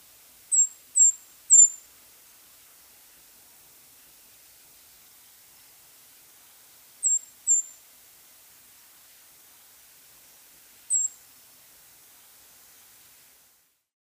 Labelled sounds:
Golden-crowned Kinglet (Regulus satrapa)
- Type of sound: call